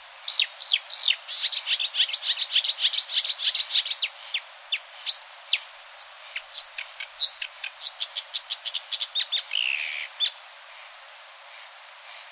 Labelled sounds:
Marsh Warbler (Acrocephalus palustris)